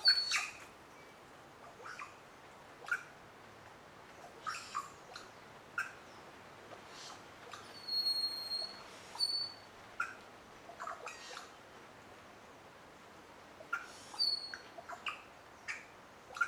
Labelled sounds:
Red-bellied Grackle (Hypopyrrhus pyrohypogaster)
- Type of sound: song